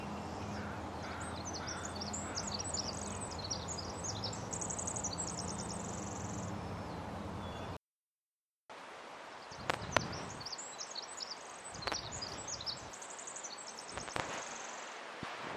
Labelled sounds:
Pacific Wren (Troglodytes pacificus)
- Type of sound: song
- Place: Swan Lake, Victoria, Canada
- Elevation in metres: 10
- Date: 2022-04-14 13:30